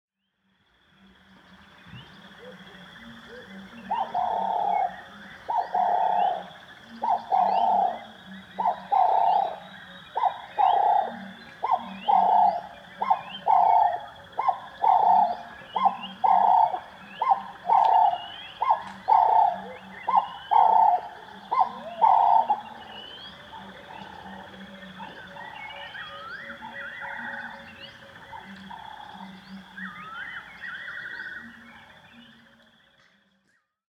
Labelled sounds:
Ring-necked Dove (Streptopelia capicola)
- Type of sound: song
- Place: Kafue National Park, Zambia
- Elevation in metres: 1100
- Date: 2023-08-25 05:30